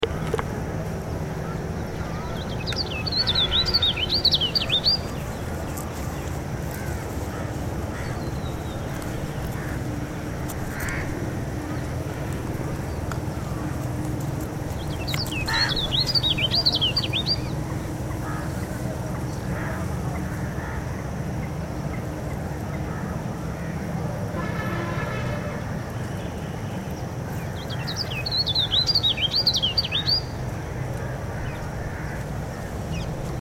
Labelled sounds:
Rufous-vented Grass Babbler (Laticilla burnesii)
- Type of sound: song
- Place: Harike Lake, Punjab, India
- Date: 2011-02-05